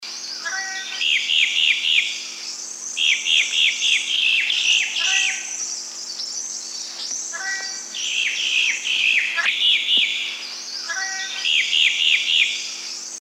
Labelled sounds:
Hooded Cuckooshrike (Coracina longicauda)
- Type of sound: song
- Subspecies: grisea
- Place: Tari Valley, Southern Highlands Province, Papua New Guinea
- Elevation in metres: 2400
- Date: 1990-07-22 10:00